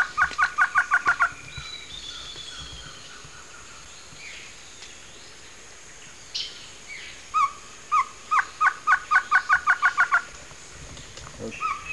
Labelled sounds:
Blackish-grey Antshrike (Thamnophilus nigrocinereus)